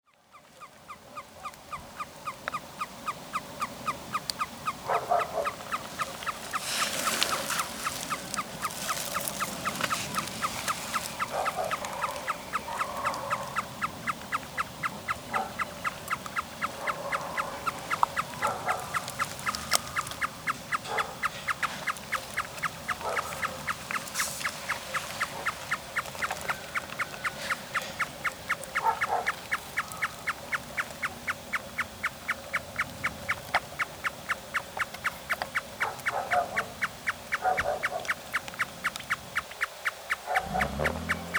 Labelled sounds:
Marsh Tapaculo (Scytalopus iraiensis)
- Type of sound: canto
- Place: Várzea do Rio Pequeno, Sao Jose dos Pinhais-PR, Paraná, Brazil
- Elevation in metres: 900
- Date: 2017-08-03 17:10
- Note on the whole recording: habitat:Mata Atlântica - várzea; recorder:Sony PCM-M10; microphone:Não; volume setting:8.; weather:Ensolarado